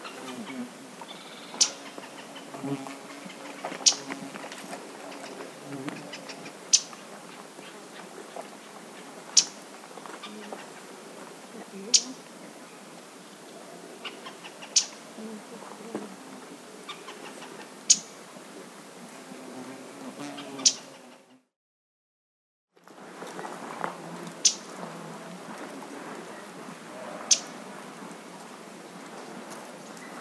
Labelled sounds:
Orange-breasted Bunting (Passerina leclancherii)
- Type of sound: call